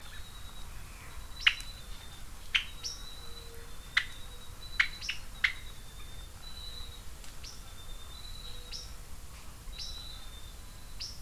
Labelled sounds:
Rusty-fronted Tody-Flycatcher (Poecilotriccus latirostris)
- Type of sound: call
- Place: Pantanal, Pixaim area, Mato Grosso, Brazil
- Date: 2005-07-30 08:00
- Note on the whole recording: ID certainty 100%. (Archiv. tape 378 side A track 18 seq. A)